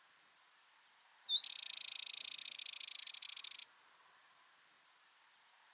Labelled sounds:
Spectacled Warbler (Curruca conspicillata)
- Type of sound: alarm call
- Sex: male
- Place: Urgell (near Tàrrega), Lérida, Cataluña, Spain
- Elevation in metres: 340
- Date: 2019-05-22 19:30